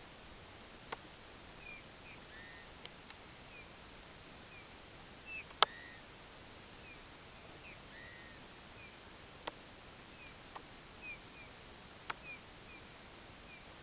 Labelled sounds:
Eurasian Bullfinch (Pyrrhula pyrrhula)
- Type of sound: song